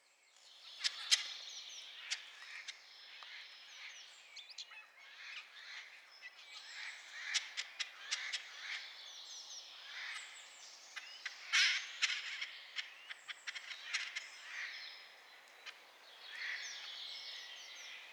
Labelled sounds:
Eurasian Jay (Garrulus glandarius)
- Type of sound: Different interaction calls
- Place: Chassey, Côte-d'Or, Bourgogne-Franche-Comté, France
- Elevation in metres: 340
- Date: 2023-03-22 09:30